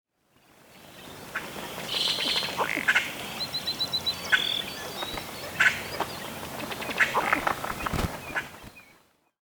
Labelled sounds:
Ruddy Duck (Oxyura jamaicensis)
- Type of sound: song
- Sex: male
- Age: adult
- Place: Monte Vista NWR, Rio Grande Co., Colorado, United States
- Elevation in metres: 2300
- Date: 2022-07-22 18:00
- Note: natural vocalization from a marshy area with cattails